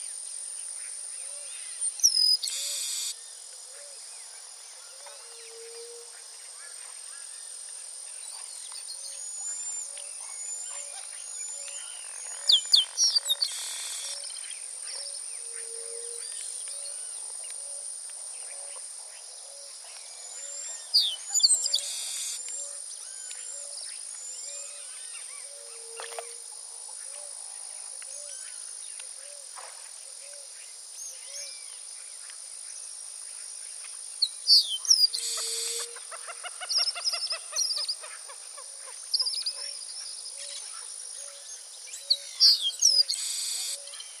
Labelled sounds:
Chestnut-capped Blackbird (Chrysomus ruficapillus)
- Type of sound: song
- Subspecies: frontalis
- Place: Reserva Ecológica de Guapi Açu (REGUA), RJ, Brazil
- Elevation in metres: 30
- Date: 2015-10-04 09:30